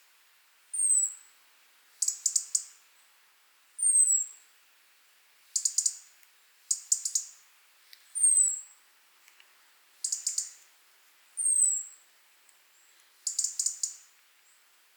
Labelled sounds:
European Robin (Erithacus rubecula)